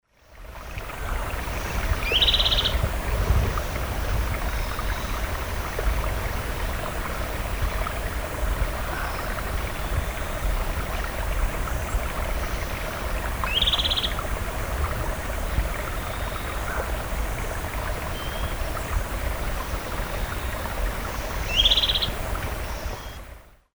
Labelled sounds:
Olive-chested Flycatcher (Myiophobus cryptoxanthus)
- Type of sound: call
- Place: Napo: lower Cordillera de los Huacamayos, Ecuador
- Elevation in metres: 1350
- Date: 1996-03-10